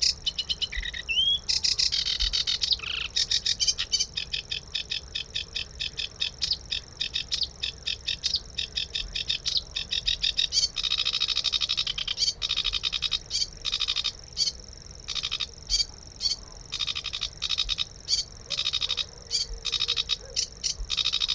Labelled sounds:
Sedge Warbler (Acrocephalus schoenobaenus)
- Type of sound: song